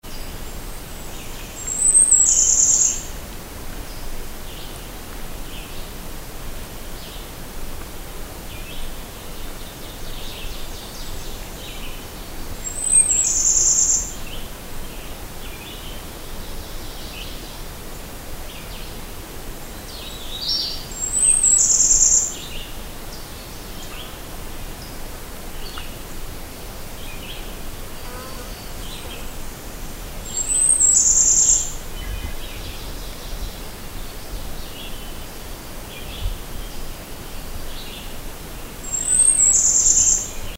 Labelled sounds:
Blackburnian Warbler (Setophaga fusca)
- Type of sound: song
- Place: Cherohala Skyway, West Rattlesnake Trail, Cherokee National Forest, Tennessee, United States
- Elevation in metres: 1200
- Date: 2011-05-29
- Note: Second of two birds singing here